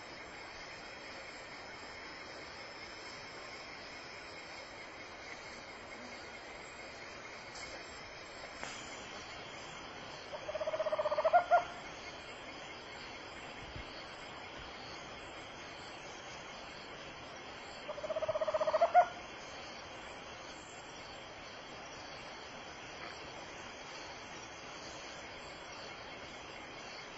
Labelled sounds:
Tropical Screech Owl (Megascops choliba)